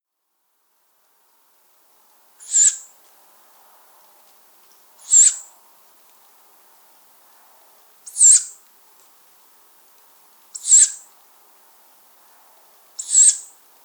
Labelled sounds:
Tawny Owl (Strix aluco)
- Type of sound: begging call, call
- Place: Uffelte, Westerveld, Drenthe, Netherlands
- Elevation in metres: 10
- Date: 2021-05-29 03:22